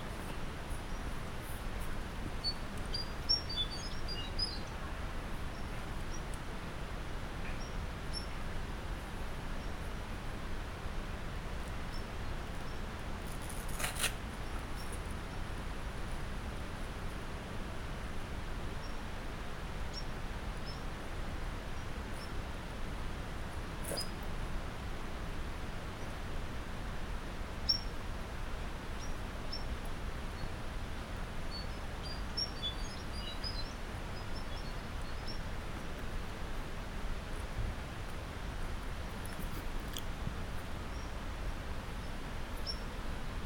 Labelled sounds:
Sharpe's Starling (Poeoptera sharpii)